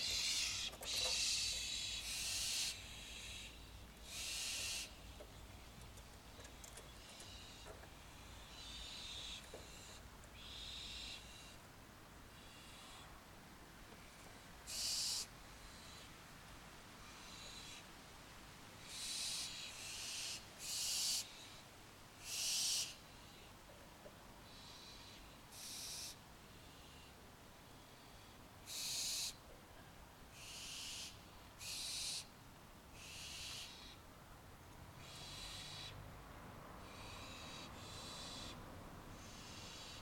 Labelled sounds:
Western Barn Owl (Tyto alba)
- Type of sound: begging call